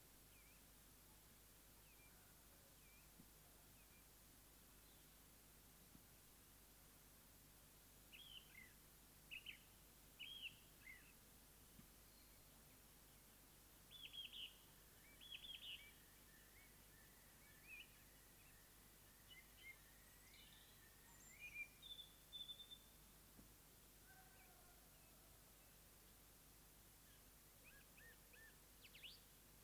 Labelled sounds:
Song Thrush (Turdus philomelos)
- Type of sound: song